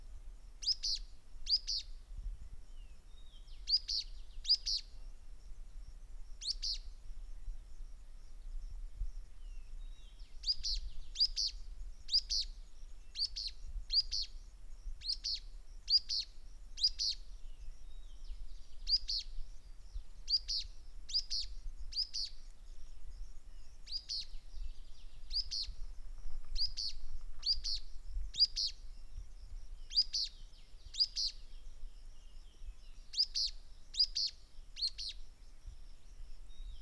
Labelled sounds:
Pale-breasted Spinetail (Synallaxis albescens)
- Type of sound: song
- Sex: male
- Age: adult
- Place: Canaã dos Carajás, State of Pará, Brazil
- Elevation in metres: 700
- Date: 2024-03-01 17:55